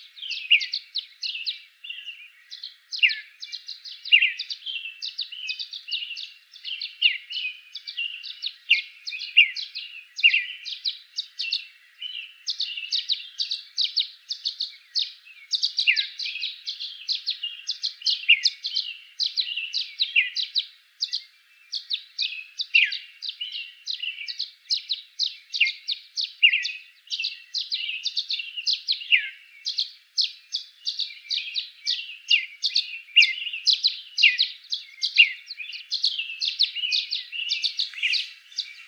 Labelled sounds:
Violet-green Swallow (Tachycineta thalassina)
- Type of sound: song